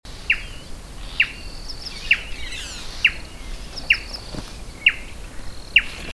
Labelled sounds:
Grey Wren-Warbler (Calamonastes simplex)
- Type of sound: call
- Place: Near Bender Wanaag, Old Hargeisa to Burao Road, Somaliland, Somalia
- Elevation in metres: 1150
- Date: 2011-05-03 10:00